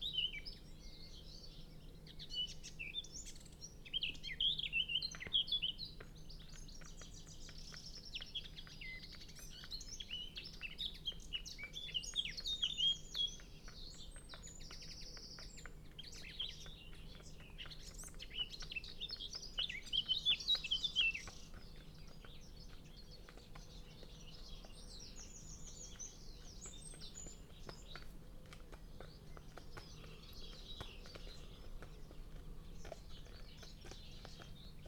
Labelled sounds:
Eurasian Blackcap (Sylvia atricapilla)
- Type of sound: song